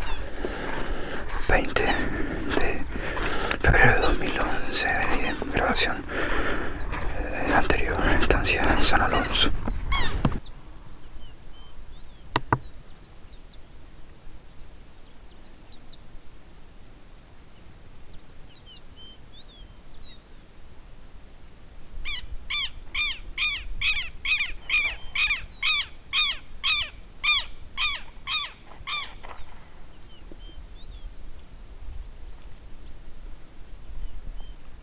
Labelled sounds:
Ibera Seedeater (Sporophila digiacomoi)
- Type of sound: song